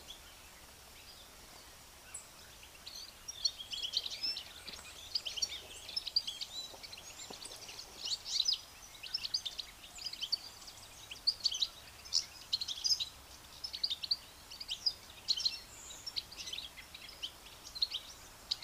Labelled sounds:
Redwing (Turdus iliacus)